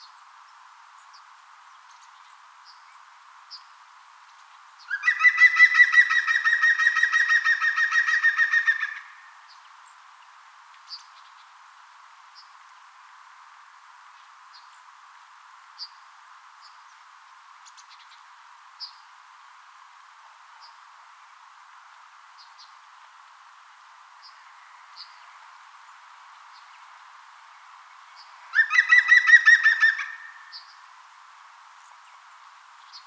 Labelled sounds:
European Green Woodpecker (Picus viridis)
- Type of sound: song